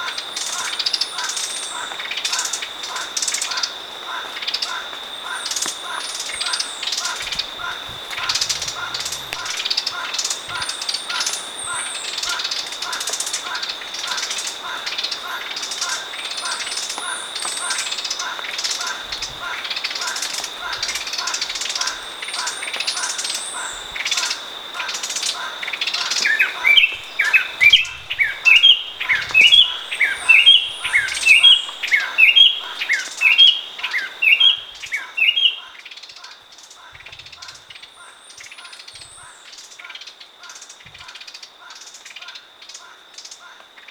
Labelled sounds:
Grey-breasted Wood Wren (Henicorhina leucophrys)